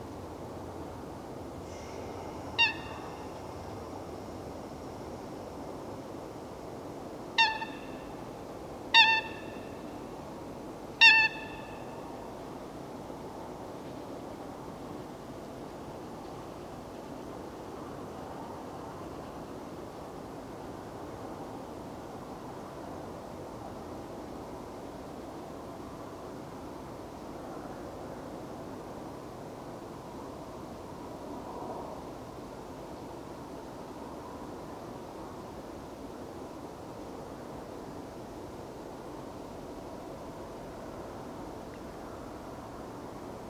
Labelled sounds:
Eurasian Coot (Fulica atra)
- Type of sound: nocturnal flight call
- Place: Les Molières, Essonne, Île-de-France, France
- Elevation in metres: 170
- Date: 2022-01-23 23:30